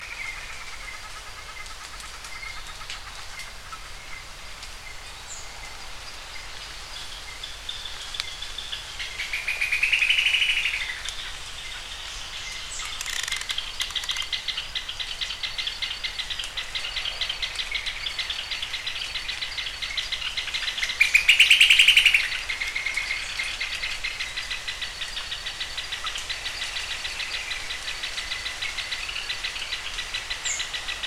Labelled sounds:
Great Xenops (Megaxenops parnaguae)
- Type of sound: song
- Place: Chapada de Araripe, Ceará, Brazil
- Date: 2004-01-29 08:00
- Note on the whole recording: ID certainty 100%. (Archiv. tape 304 side A track 13 seq. A)